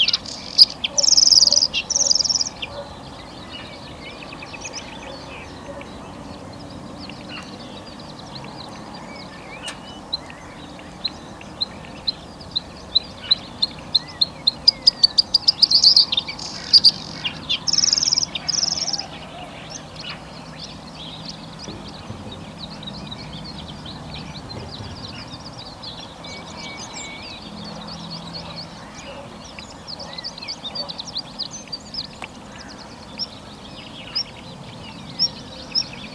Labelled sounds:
Bluethroat (Luscinia svecica)
- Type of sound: song